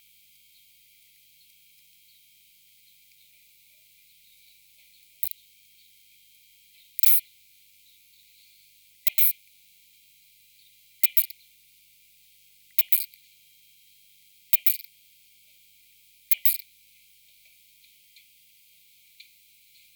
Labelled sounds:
Cyprian Plump Bush-cricket (Isophya mavromoustakisi)
- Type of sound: calling song
- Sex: male
- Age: adult
- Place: Lemesos, Chandria (33° 0' E, 34° 57' N), coll. K.-G. Heller, location: loc_HEL01001, Cyprus
- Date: 2001-05-14
- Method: studio recording
- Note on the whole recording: original filename: ISMV0109.wav, intervals of one to several minutes between songs; Tier adult 10.05.2001, 2 kHz high pass